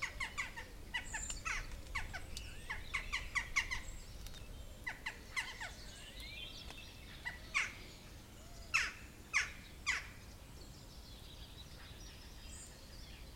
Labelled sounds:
Western Jackdaw (Coloeus monedula)